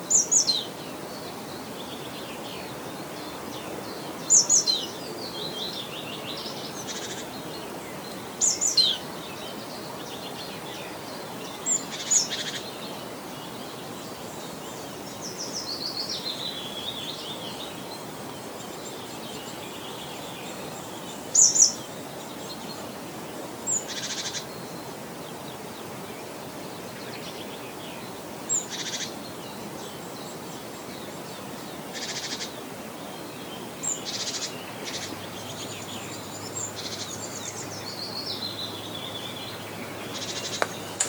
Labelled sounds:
Great Tit (Parus major)